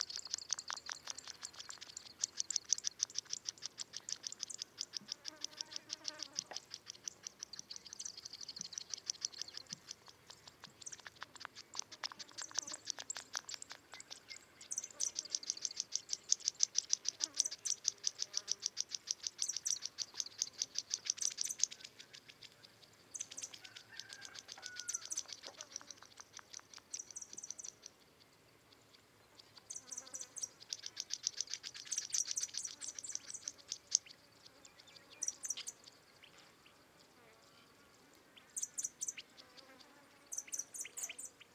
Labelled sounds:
Madagascar Cisticola (Cisticola cherina)
- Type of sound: song